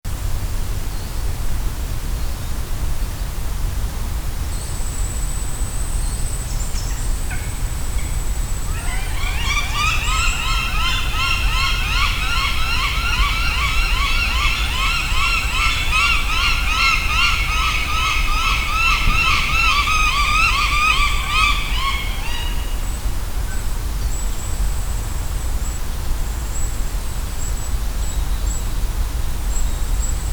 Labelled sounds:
Northern Goshawk (Accipiter gentilis)
- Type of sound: duet
- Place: Norfolk, England, United Kingdom
- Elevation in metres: 0
- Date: 2021-03-09 15:30
- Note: Recorder left for 24 hours hidden in undergrowth with tie-clip mic attached to plant stem to avoid disturbance. Part of a series of clips from the same day